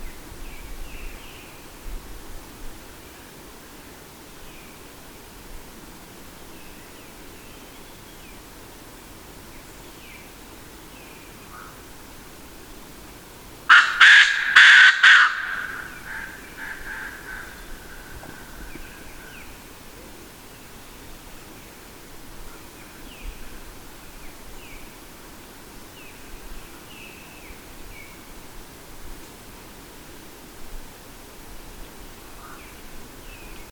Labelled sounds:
Koklass Pheasant (Pucrasia macrolopha)
- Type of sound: call